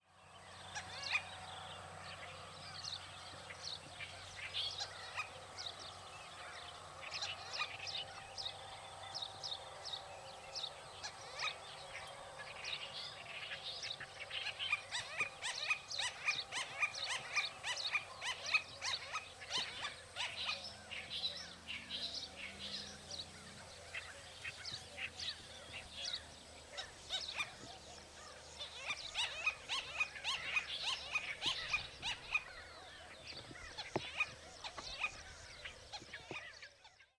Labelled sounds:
White-tailed Lapwing (Vanellus leucurus)
- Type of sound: alarm call
- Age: adult
- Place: Al Qudra Lake, United Arab Emirates
- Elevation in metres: 70
- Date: 2020-05-15 08:00
- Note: Agitated bird calling from wet pools by track. Possibly young nearby but not seen. Exact location has been shifted somewhat as true site is somewhat sensitive